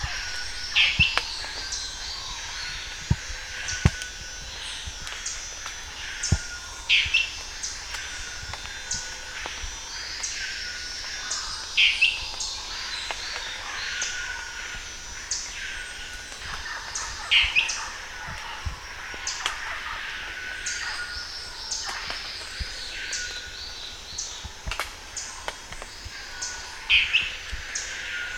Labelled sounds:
Dwarf Tyrant-Manakin (Tyranneutes stolzmanni)
- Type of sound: song
- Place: Caracaraí, Roraima, Brazil
- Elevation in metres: 100
- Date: 2016-01-22 09:00